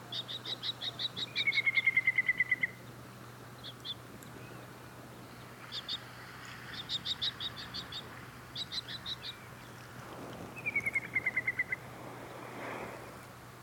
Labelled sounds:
Eurasian Whimbrel (Numenius phaeopus)
- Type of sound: call
- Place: L'Aiguillon-sur-Mer, Vendée, Pays de la Loire, France
- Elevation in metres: 0
- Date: 2021-08-17 10:00